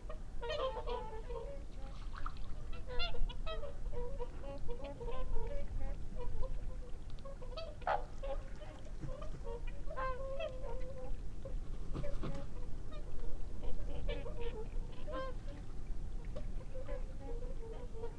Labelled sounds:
Whooper Swan (Cygnus cygnus)